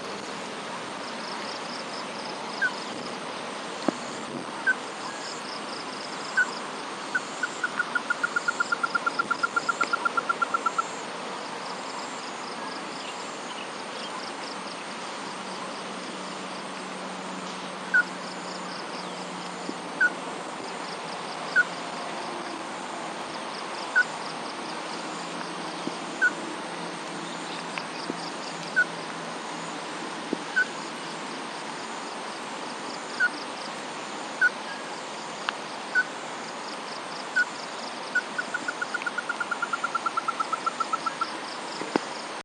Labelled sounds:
Ruddy-breasted Crake (Zapornia fusca)